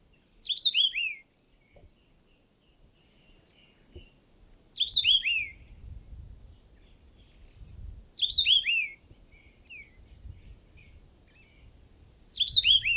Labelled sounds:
Cuban Vireo (Vireo gundlachii)
- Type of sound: song
- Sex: male
- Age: adult
- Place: Quiñones, Rafael Freyre, Holguín, Cuba
- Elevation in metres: 60
- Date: 2021-05-01 08:52
- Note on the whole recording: calling near the edge of the trail in a xeromorphic scrubs over serpentine rock